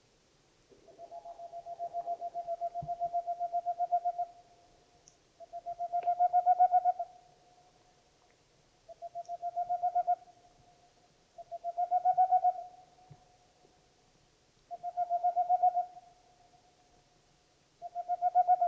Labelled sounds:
Boreal Owl (Aegolius funereus)
- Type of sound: song
- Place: Nanchez, Jura, Bourgogne-Franche-Comté, France
- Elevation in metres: 1000
- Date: 2021-03-24 20:00